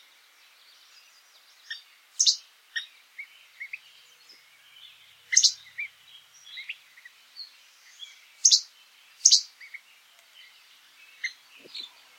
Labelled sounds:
Least Flycatcher (Empidonax minimus)